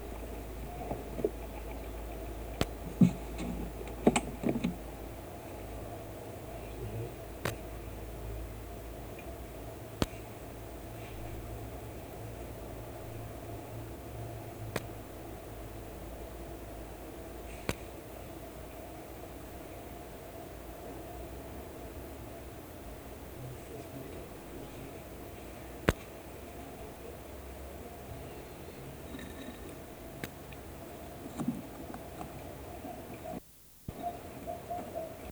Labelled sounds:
Poecilimon martinae